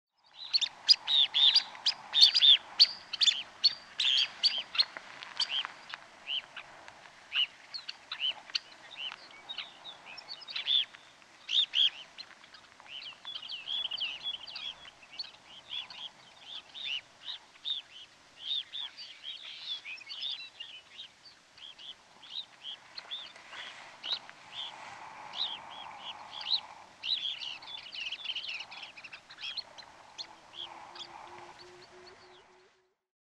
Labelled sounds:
Red Phalarope (Phalaropus fulicarius)
- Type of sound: call
- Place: Barrow, North Slope, Alaska, United States
- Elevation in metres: 0
- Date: 2016-06-11 13:00